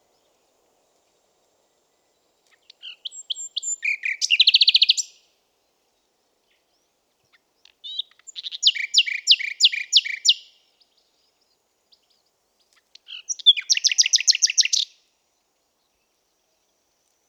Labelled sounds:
Common Nightingale (Luscinia megarhynchos)
- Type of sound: song